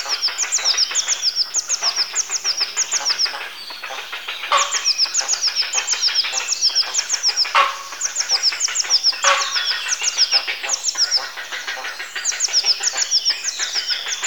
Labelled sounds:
Grey Heron (Ardea cinerea)